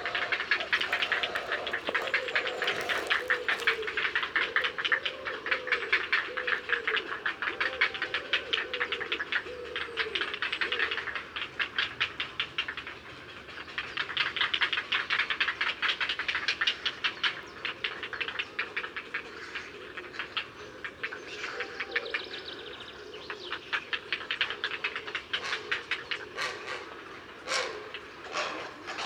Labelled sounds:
Grey Heron (Ardea cinerea)
- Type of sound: call